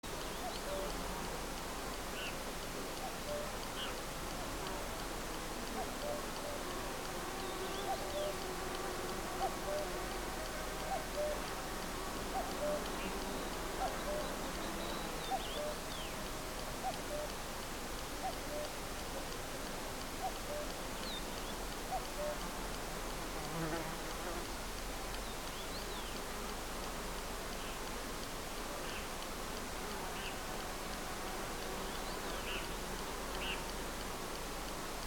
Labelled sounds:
Common Cuckoo (Cuculus canorus)
- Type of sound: song
- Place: Khonuu, Momskiy Natsional'nyy Ulus, Respublika Sakha (Yakutiya), Russian Federation
- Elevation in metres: 200
- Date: 2021-06-05 08:30